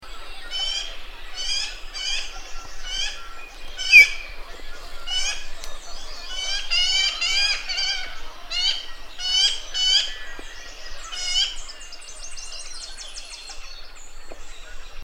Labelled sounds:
Black-billed Magpie (Pica hudsonia)
- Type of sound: call
- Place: 3 km south of Fishing Lake, SK, Canada
- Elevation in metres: 3
- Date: 2013-05-18 07:31